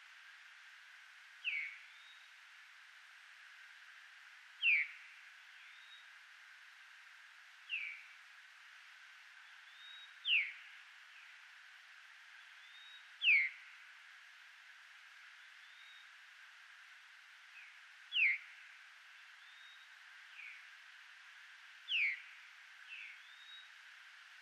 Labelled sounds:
Veery (Catharus fuscescens)
- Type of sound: call